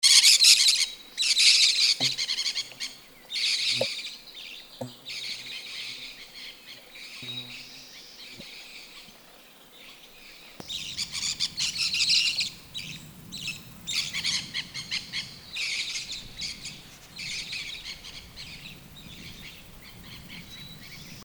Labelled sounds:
Maroon-bellied Parakeet (Pyrrhura frontalis)
- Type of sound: canto em voo
- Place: Núcleo Caboclos - PETAR, Apiai-SP, São Paulo, Brazil
- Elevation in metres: 830
- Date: 2017-03-23 09:00